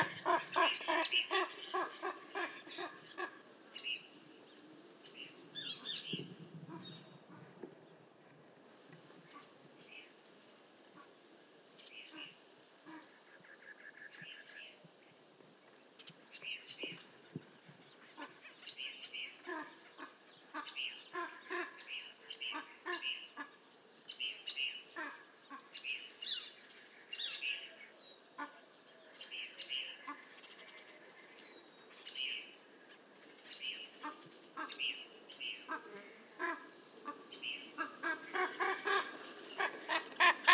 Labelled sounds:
Cassin's Kingbird (Tyrannus vociferans)